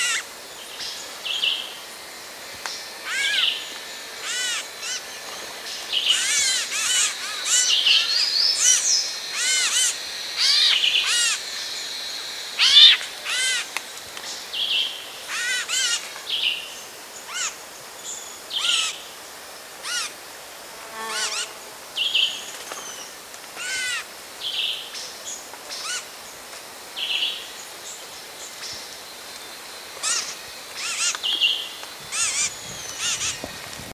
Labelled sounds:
Golden-winged Cacique (Cacicus chrysopterus)
- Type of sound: call